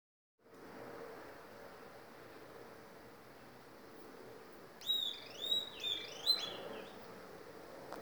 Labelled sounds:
Southern Antpipit (Corythopis delalandi)
- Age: adult
- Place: Cataratas Argentinas, Sendero Macuco, Parque Nacional Iguazú, Misiones, Argentina
- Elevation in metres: 190
- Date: 2018-10-20 07:30